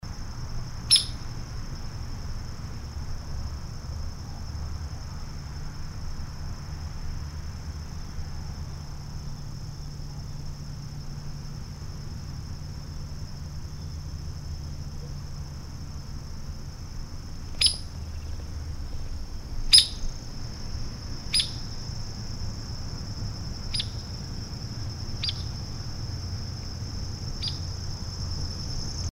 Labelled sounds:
Hairy Woodpecker (Leuconotopicus villosus)
- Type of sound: call
- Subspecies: audubonii
- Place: Cove Park, Knoxville, Tenneessee, United States
- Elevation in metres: 150
- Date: 2011-09-26
- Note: Calling from a pine then flying off